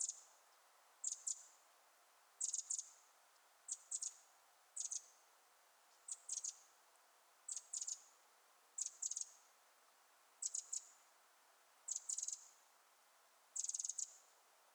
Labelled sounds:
Eurasian Wren (Troglodytes troglodytes)
- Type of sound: call